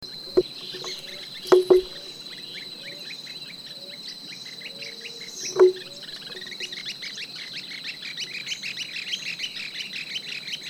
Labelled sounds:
Yellow Tyrannulet (Capsiempis flaveola)
- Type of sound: song
- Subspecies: flaveola
- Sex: female, male
- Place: Eunápolis, Bahia, Brazil
- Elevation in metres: 200
- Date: 2014-09-19 07:00
- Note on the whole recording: FCF01300 - Fonoteca Casa da Floresta